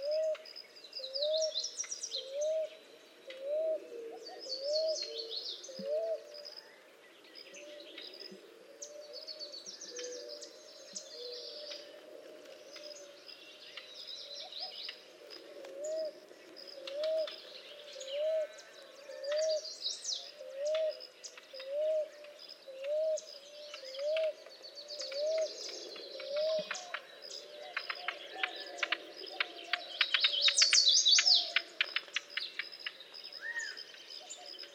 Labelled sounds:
Common Ground Dove (Columbina passerina)
- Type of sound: song